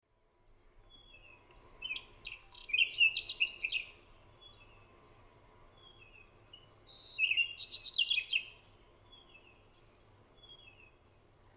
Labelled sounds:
Whinchat (Saxicola rubetra)
- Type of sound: song
- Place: Åsnes, Hedmark, Norway
- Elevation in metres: 220
- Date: 2013-06-01 00:00